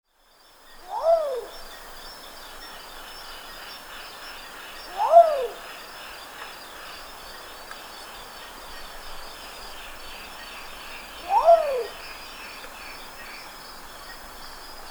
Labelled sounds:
Long-tailed Potoo (Nyctibius aethereus)
- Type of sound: canto
- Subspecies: aethereus
- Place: RPPN Serra Bonita, Brazil
- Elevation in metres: 865
- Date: 2019-10-15 20:20